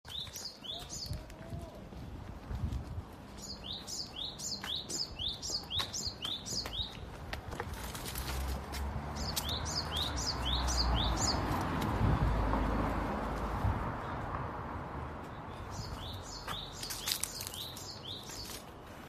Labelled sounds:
Japanese Tit (Parus minor)
- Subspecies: minor
- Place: Qing Dao Shi, Shan Dong Sheng, China
- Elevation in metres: 20
- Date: 2022-03-19 12:00
- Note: Above the canopy of the street tree